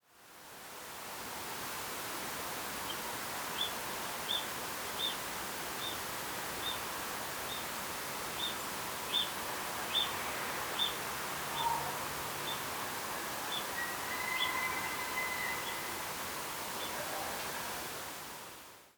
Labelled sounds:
Little Owl (Athene noctua)
- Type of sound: song
- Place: Urbanização Mato Santo Espírito, Tavira, Faro, Portugal
- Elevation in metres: 30
- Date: 2020-10-25 05:58